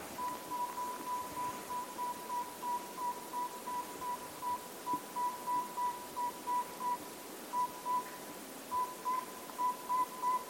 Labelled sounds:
Northern Saw-whet Owl (Aegolius acadicus)
- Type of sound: alarm call, song
- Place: Pierre Lake Campground, Stevens County, Washington, United States
- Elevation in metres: 600
- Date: 2018-09-23 01:30
- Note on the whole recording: Single bird from a larger group of about 6-8 birds calling around me at this point. Habitat would be lake on one side with steep slope with conifers bordering it, steep slope with conifers on my other side and a narrower valley with conifers and the lake around it. Birds were on both slopes as well as up and down the valley. There's a few faint skew calls starting at 3:04